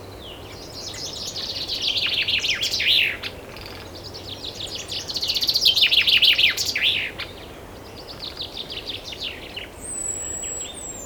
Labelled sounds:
Common Chaffinch (Fringilla coelebs)
- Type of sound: song